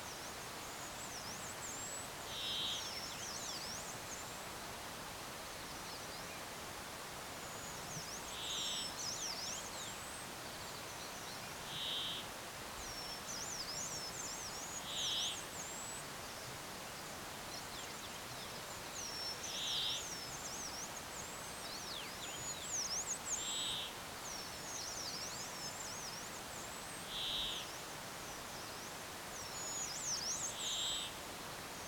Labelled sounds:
Yellow-browed Warbler (Phylloscopus inornatus)
- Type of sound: song